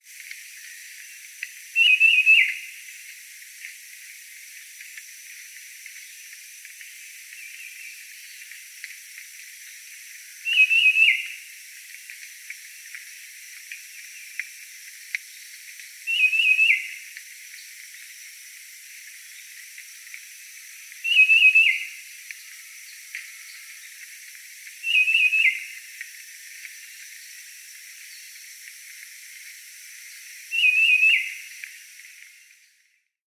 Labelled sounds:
White-breasted Wood Wren (Henicorhina leucosticta)
- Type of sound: song
- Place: Pipeline Road, Colon, Panama
- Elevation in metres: 100
- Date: 2010-03-02 09:00